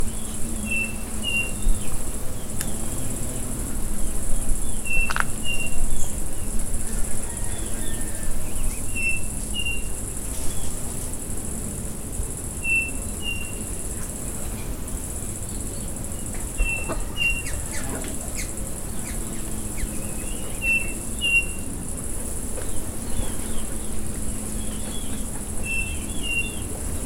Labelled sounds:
Striped Cuckoo (Tapera naevia)
- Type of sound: song
- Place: Anapoima, Cundinamarca, Colombia
- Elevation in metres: 700
- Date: 2017-11-06 16:23